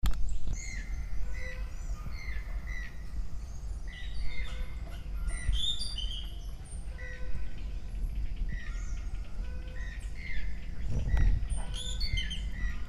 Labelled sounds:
Giant Cowbird (Molothrus oryzivorus)
- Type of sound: song
- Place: Miracatu, São Paulo, Brazil
- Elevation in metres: 50
- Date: 2009-05-06 09:00
- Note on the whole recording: Flock of 10-15 feeding in canopy of exotic pines